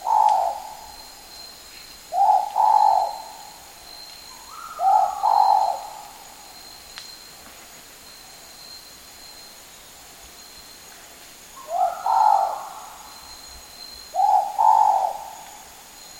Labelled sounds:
Ochre-bellied Boobook (Ninox ochracea)
- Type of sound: song